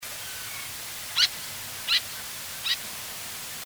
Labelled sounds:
Little Tern (Sternula albifrons)
- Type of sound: alarm call
- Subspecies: albifrons
- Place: Hallands Väderö, Sweden
- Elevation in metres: 0
- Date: 2016-05-20 15:25